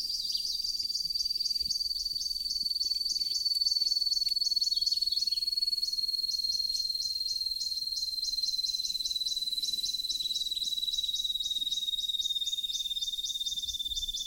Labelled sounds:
Yellow-bellied Bush Warbler (Horornis acanthizoides)
- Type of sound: song